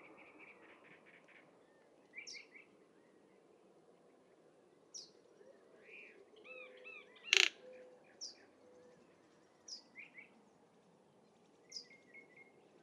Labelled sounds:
Greater Roadrunner (Geococcyx californianus)
- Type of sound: bill rattle